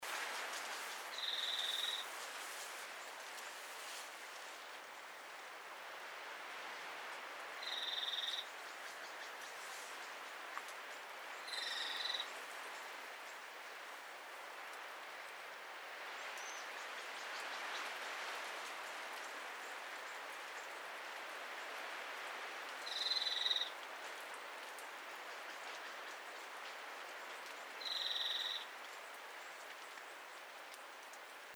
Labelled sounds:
Loja Tapaculo (Scytalopus androstictus)
- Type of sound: call
- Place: Above Salala, Piura, Peru
- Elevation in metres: 3200
- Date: 2014-06-16 09:30
- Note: Natural short phrases from interior of elfin forest at treeline. Strong wind. Playback of tanagers in background